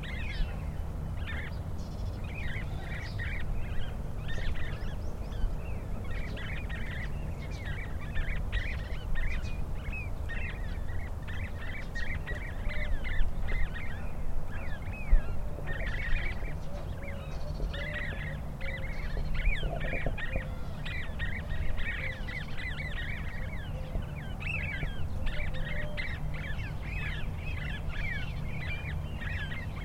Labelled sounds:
Grey Hypocolius (Hypocolius ampelinus)
- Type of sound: call